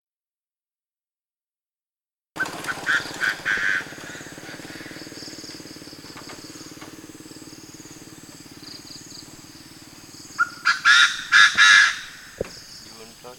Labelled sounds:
Chinese Francolin (Francolinus pintadeanus)
- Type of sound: call
- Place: Elephant Watching, Kui Buri National Park, Thailand
- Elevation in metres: 150
- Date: 2022-07-04 15:00